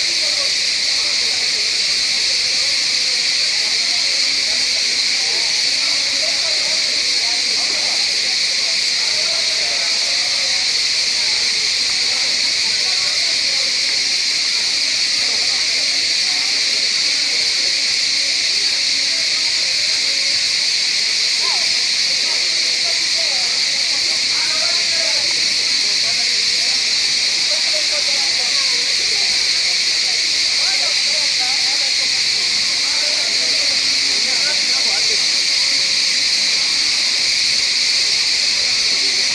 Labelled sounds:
Amur Falcon (Falco amurensis)
- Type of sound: flight call